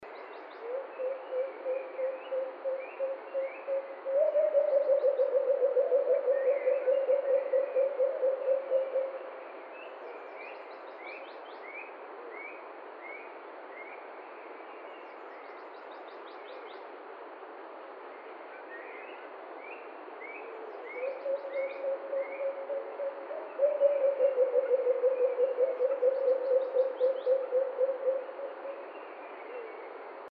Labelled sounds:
Philippine Coucal (Centropus viridis)
- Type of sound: song
- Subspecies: viridis
- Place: Nug-As Forest, Alcoy, Cebu, Central Visayas, Philippines
- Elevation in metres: 750
- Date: 2020-03-04 08:40